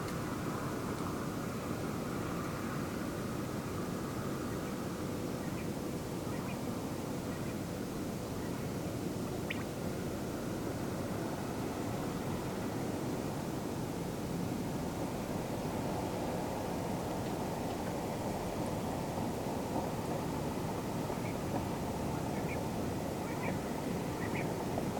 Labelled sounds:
Common Quail (Coturnix coturnix)
- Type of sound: nocturnal flight call
- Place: Moeskroen, Henegouwen, Waals Gewest, Belgium
- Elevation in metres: 30
- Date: 2020-05-21 02:20